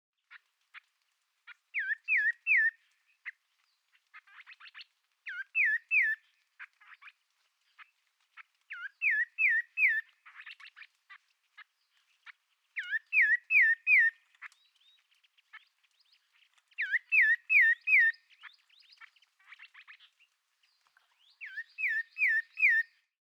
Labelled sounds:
Spot-breasted Parrotbill (Paradoxornis guttaticollis)
- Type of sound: song
- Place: Tambon Pong Nam Ron, Amphoe Fang, Chang Wat Chiang Mai, Thailand
- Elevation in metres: 1600
- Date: 2016-02-25 08:30